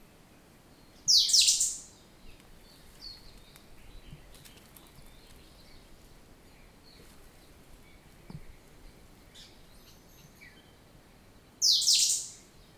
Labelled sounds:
Melanesian Thicketbird (Cincloramphus whitneyi)
- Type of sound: call
- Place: Espiritu Santo (near Nokowula), Sanma Province, Vanuatu
- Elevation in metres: 1400
- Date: 2021-08-28 7:16